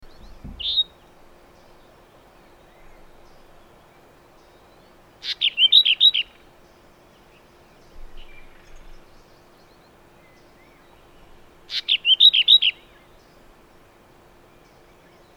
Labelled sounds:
Firethroat (Calliope pectardens)
- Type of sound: call, song
- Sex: male
- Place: Labahe Nature Reserve, Sichuan, China
- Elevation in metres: 2800
- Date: 2012-06-04 11:10